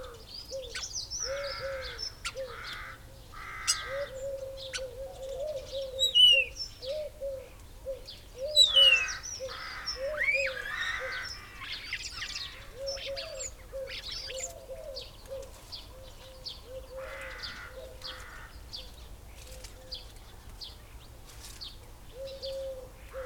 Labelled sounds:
Common Starling (Sturnus vulgaris)
- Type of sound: call